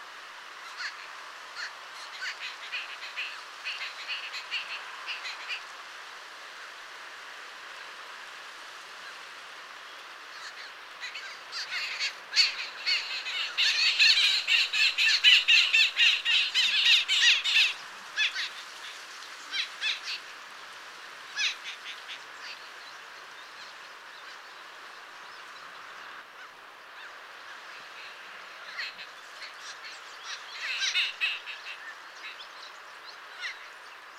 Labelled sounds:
Hartlaub's Babbler (Turdoides hartlaubii)
- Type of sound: call